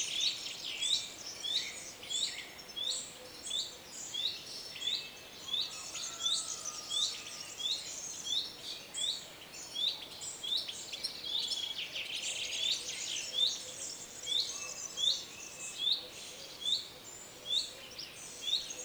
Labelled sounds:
Common Redstart (Phoenicurus phoenicurus)
- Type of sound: call
- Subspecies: phoenicurus
- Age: adult
- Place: Tiszacsege, Balmazújváros District, Hajdú-Bihar, Hungary
- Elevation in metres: 90
- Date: 2012-05-12 05:50
- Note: Not modified, In the gardens of cottages along the river Tisza